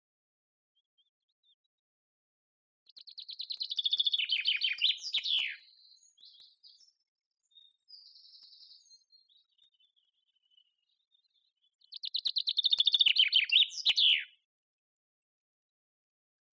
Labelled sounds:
Common Chaffinch (Fringilla coelebs)
- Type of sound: song
- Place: Hoornse Bos, Netherlands
- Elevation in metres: 0
- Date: 1987-06-05
- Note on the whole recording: Hoornse Bos, 5 juni. from:"Zangers op Terschelling in 1987",2004, Rombout de Wijs